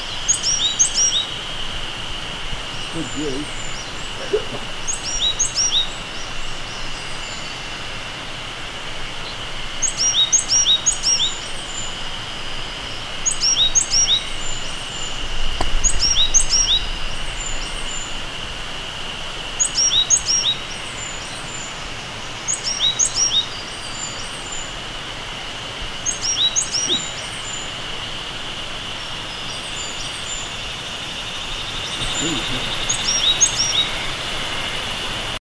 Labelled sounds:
Yellow-bellied Tit (Pardaliparus venustulus)
- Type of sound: song